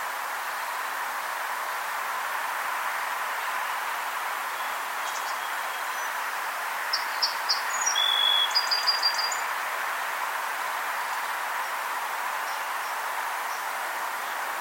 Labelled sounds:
Song Sparrow (Melospiza melodia)
- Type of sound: song